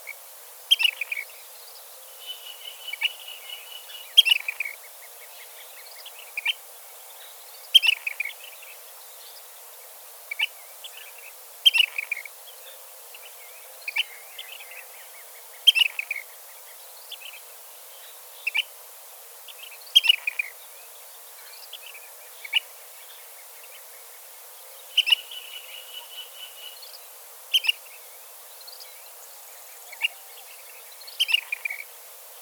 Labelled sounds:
Ash-throated Flycatcher (Myiarchus cinerascens)
- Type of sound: song